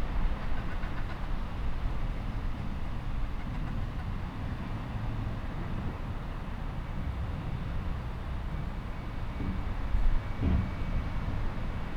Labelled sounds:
Northern Fulmar (Fulmarus glacialis)
- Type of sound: call